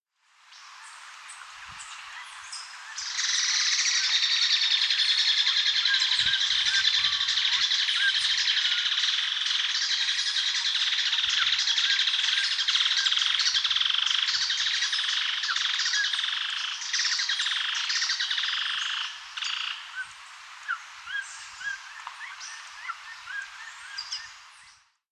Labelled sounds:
Plain Softtail (Thripophaga fusciceps)
- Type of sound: ID certainty 100%. (Archiv. tape 544 side A track 81 seq. A)